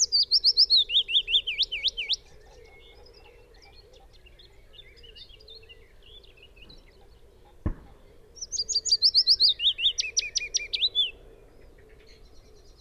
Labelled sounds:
Willow Warbler (Phylloscopus trochilus)
- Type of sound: song